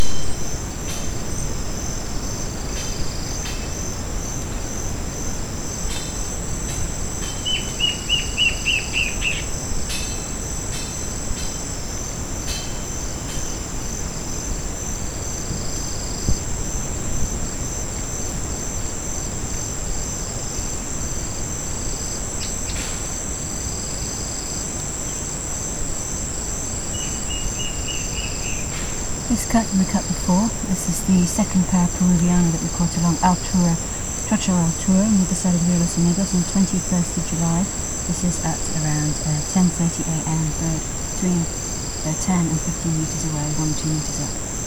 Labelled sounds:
Yellow-breasted Warbling Antbird (Hypocnemis subflava)
- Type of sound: ? song
- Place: Peru
- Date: 2009-07-21